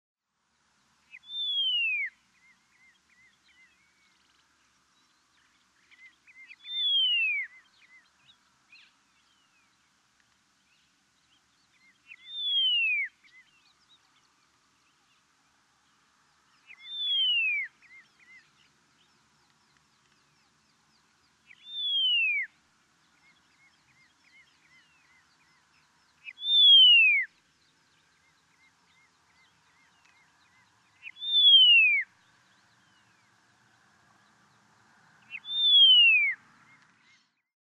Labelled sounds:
Karoo Long-billed Lark (Certhilauda subcoronata)
- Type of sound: song
- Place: NE of Calvinia, Northern Cape, South Africa
- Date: 2017-09-20 07:00